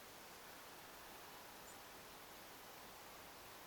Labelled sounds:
European Robin (Erithacus rubecula)
- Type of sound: flight call, nocturnal flight call
- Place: Tjele, Viborg Municipality, Central Denmark Region, Denmark
- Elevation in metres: 10
- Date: 2021-09-14 03:30